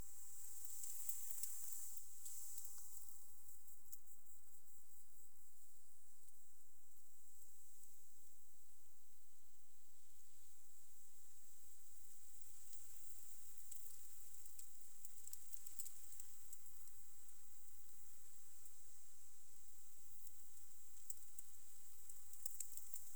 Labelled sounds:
Roesel’s Bush-cricket (Roeseliana roeselii)
- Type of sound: calling song
- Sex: male
- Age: adult
- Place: Col de Portet d'Aspet to Col de Menté (by car), France
- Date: 2020-08-14 16:45